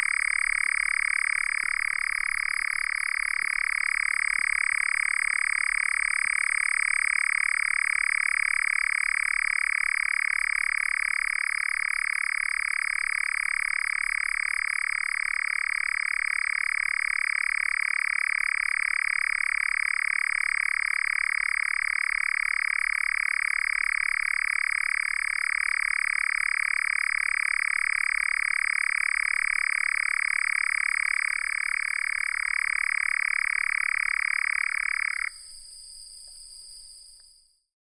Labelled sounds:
Long-tailed Nightjar (Caprimulgus climacurus)
- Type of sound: song